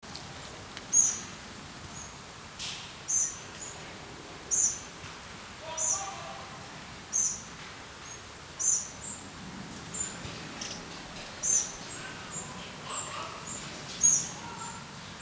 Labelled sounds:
Eurasian Wren (Troglodytes troglodytes)
- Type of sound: call
- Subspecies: indigenus
- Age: juvenile
- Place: Woking, United Kingdom
- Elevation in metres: 25